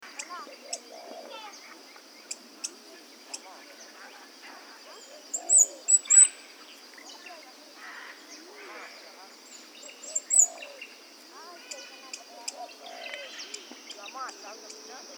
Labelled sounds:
Blood-breasted Flowerpecker (Dicaeum sanguinolentum)
- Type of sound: call, song
- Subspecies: wilhelminae
- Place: Sumba: forest patch in eastern Sumba, Indonesia
- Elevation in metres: 480
- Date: 2012-08-13 11:00
- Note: I assume that the song is the short series of notes, wheras the other sharp single notes are the call. This taxon may represent a distinct species